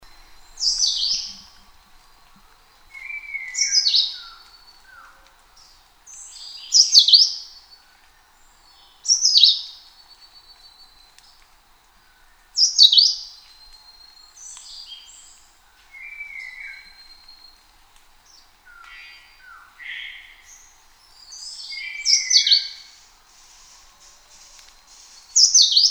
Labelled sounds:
Lesser Greenlet (Pachysylvia decurtata)
- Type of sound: song
- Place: Puntarenas, Costa Rica
- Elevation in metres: 1400
- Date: 2013-05-29 07:05